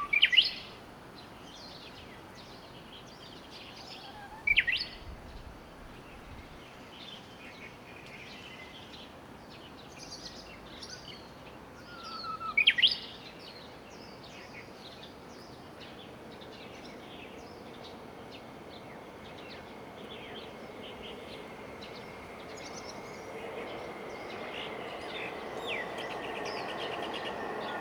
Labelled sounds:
Manchurian Bush Warbler (Horornis canturians)
- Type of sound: song